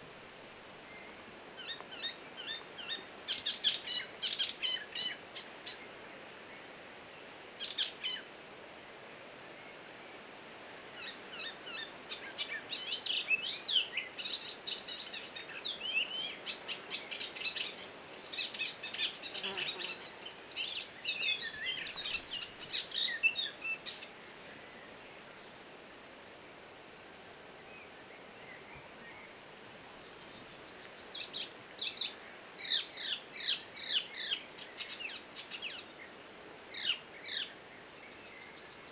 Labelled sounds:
Icterine Warbler (Hippolais icterina)
- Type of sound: song